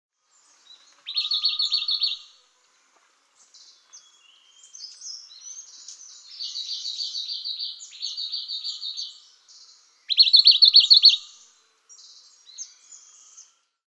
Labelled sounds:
Rufous-throated Wren-Babbler (Spelaeornis caudatus)
- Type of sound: song
- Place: Eagle Nest, Bompu camp area, Arrunachal Pradesh, India
- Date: 2018-04-01 08:30